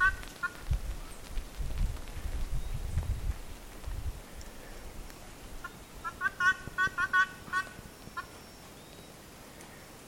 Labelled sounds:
Sharp-tailed Ibis (Cercibis oxycerca)
- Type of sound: song